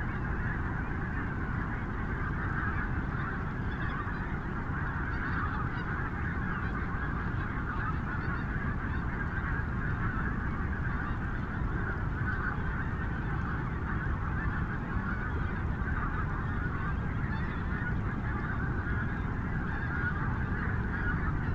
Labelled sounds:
Pink-footed Goose (Anser brachyrhynchus)